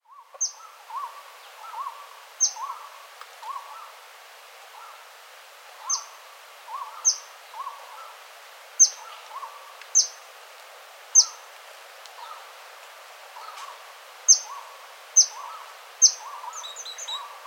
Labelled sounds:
Yellow-bellied Fantail (Chelidorhynx hypoxanthus)
- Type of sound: call
- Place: Upper Border Police Checkpoint, Doi Lang, Thailand
- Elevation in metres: 2000
- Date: 2014-01-31 14:00
- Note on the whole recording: Note the variability in the second half of the recording while the bird was near the microphone